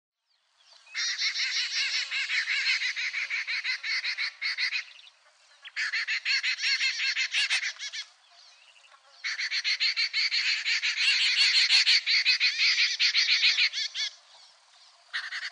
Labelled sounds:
Southern Pied Babbler (Turdoides bicolor)
- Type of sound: song
- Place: Zaagkuildrift road to Kgomo-Kgomo, Gauteng, South Africa
- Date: 2013-02-02 09:00